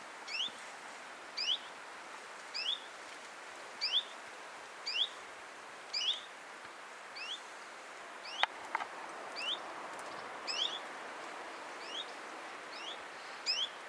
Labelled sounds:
Common Chiffchaff (Phylloscopus collybita)
- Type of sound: call